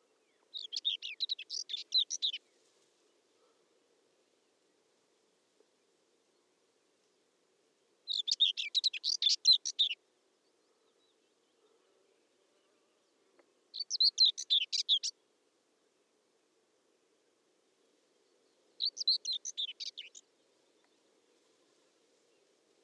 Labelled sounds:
Common Whitethroat (Curruca communis)